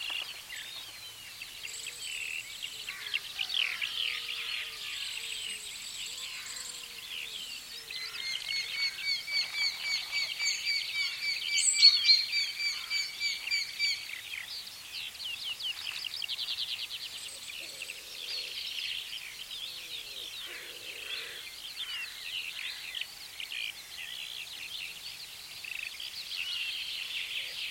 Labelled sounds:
Eurasian Hobby (Falco subbuteo)
- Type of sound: song